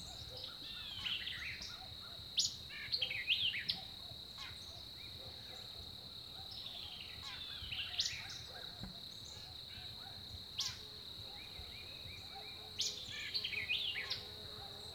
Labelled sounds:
White-eyed Vireo (Vireo griseus)
- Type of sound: call